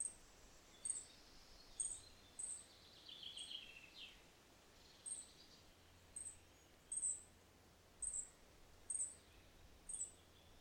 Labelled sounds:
Red-breasted Flycatcher (Ficedula parva)
- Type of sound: song